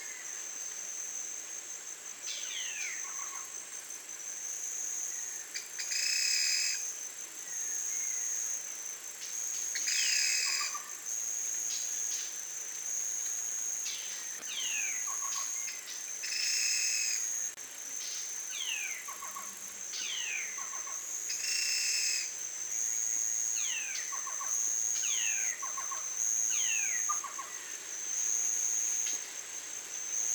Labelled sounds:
Snethlage's Tody-Tyrant (Hemitriccus minor)